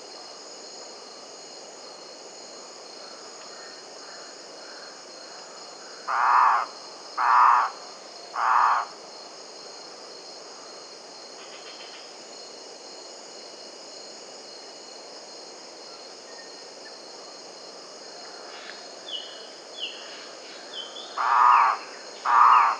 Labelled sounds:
Sunda Frogmouth (Batrachostomus cornutus)
- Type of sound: call